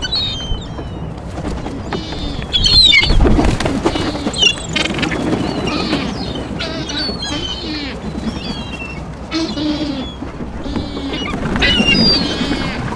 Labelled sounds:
Caspian Gull (Larus cachinnans)
- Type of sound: call